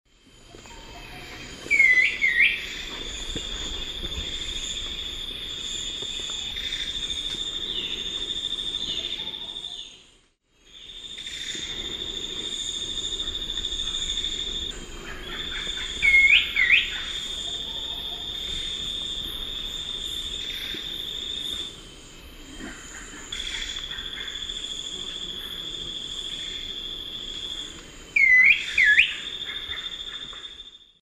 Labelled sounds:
Blue-backed Manakin (Chiroxiphia pareola)
- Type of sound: call
- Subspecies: napensis
- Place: Sucumbíos: 'La Selva Jungle Lodge', n bank Río Napo, Ecuador
- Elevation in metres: 220